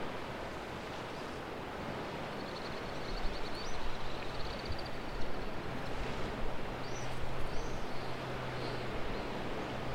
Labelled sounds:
Alpine Swift (Tachymarptis melba)
- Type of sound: call
- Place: Baix Empordà (near Begur), Girona, Catalunya, Spain
- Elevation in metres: 90
- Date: 2020-07-04 07:30